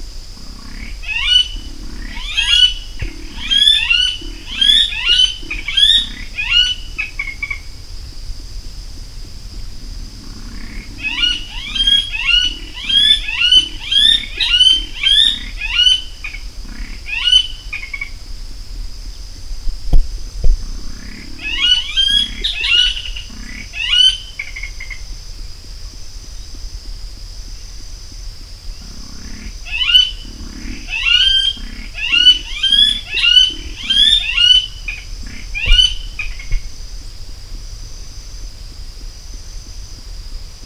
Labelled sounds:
Blackish Rail (Pardirallus nigricans)
- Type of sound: song